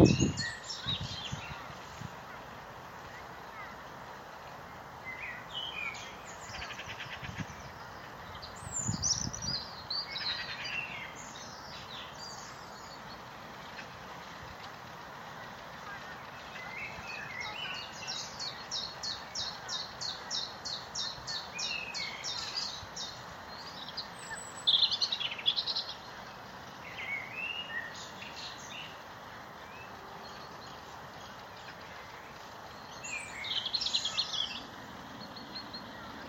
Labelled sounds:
Common Chiffchaff (Phylloscopus collybita)
- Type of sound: song